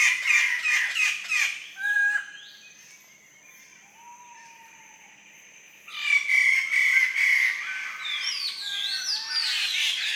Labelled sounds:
Standardwing (Semioptera wallacii)
- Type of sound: song